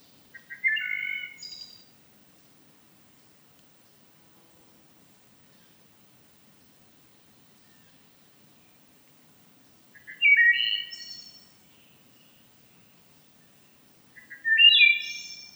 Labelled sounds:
Wood Thrush (Hylocichla mustelina)
- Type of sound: song